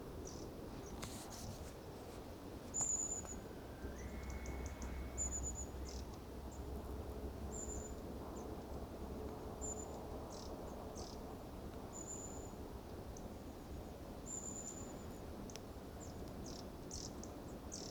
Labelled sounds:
Long-tailed Tit (Aegithalos caudatus)
- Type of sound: call
- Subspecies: tephronotus
- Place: Kayapa Çamlık Mahallesi, Nilüfer, Bursa, Turkey
- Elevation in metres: 90
- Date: 2015-11-24 10:00
- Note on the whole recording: Recorded using Nokia Lumia 635 using Audio Recorder HiFi app The recording is of two Long-tailed Tits calling/singing in a scrubby habitat, characterized by short oaks, tall grasses and thorny trees. Partly overcast skies, 18°C, no wind